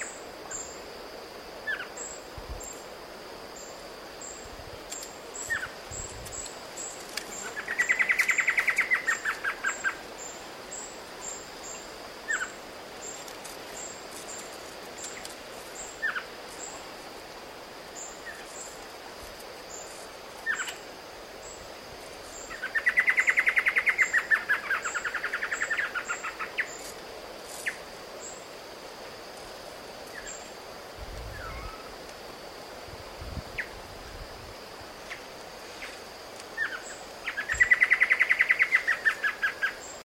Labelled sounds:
Large-billed Antwren (Herpsilochmus longirostris)
- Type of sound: song